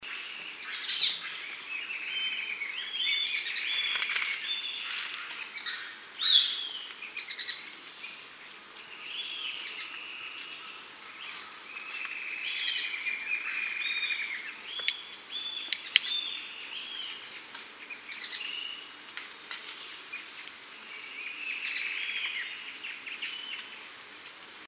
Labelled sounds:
Red-stained Woodpecker (Veniliornis affinis)
- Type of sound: call
- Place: RPPN Estação Veracel, Porto Seguro, Bahia, Brazil
- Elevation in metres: 90
- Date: 2001-11-06 09:40
- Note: humid forest on white sand